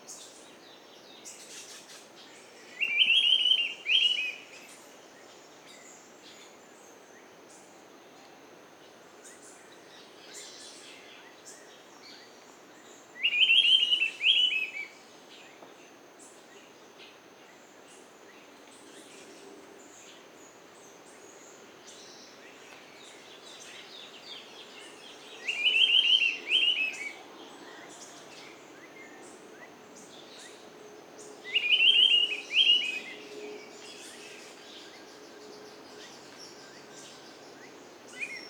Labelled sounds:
Bright-rumped Attila (Attila spadiceus)
- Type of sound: song